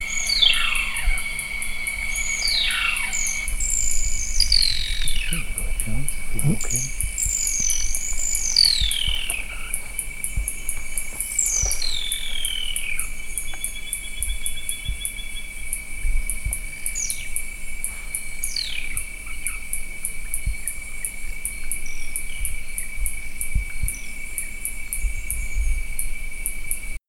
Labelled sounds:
Greater Sooty Owl (Tyto tenebricosa)
- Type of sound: song
- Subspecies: arfaki
- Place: nr German Camp, Syoubri, Arfak Mountains, Indonesia
- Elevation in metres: 2000
- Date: 2015-10-12 19:00